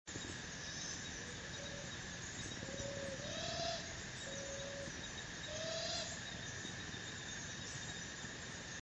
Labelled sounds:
Australian Boobook (Ninox boobook)
- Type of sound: call
- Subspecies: boobook
- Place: Bellawongarah, NSW, Australia
- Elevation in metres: 420
- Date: 2011-12-15 21:00
- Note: Pair with two young at dusk. Higher shrills of begging juveniles hard to detect due to insect noise. Obvious calls are of the adults. Frequency filter applied at approx. 7kHz to lower the insect levels and boost the adults calls